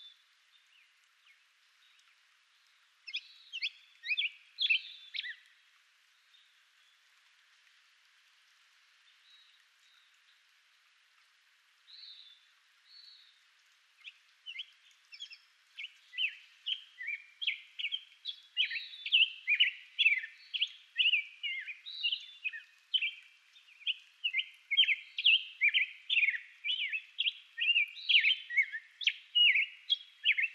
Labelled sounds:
Black-headed Grosbeak (Pheucticus melanocephalus)
- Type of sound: song